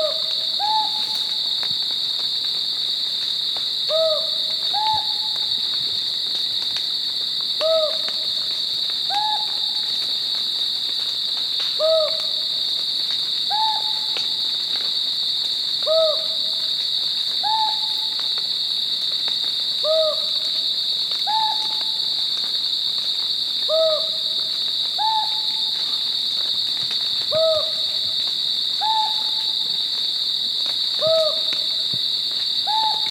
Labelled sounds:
Little Sumba Hawk-Owl (Ninox sumbaensis)
- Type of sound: song